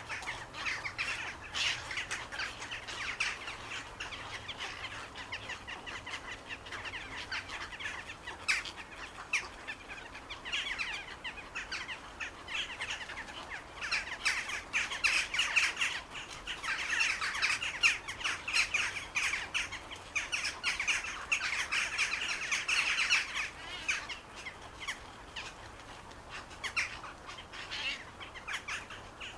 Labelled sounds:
Western Jackdaw (Coloeus monedula)
- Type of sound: call